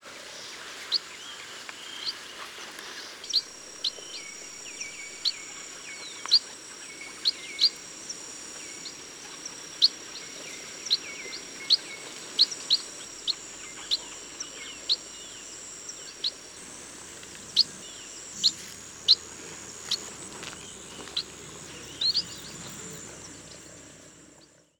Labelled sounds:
White-headed Munia (Lonchura maja)
- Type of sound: call
- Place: Cat Tien National Park, Cochinchina, Vietnam
- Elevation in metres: 70
- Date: 2013-01-01 09:04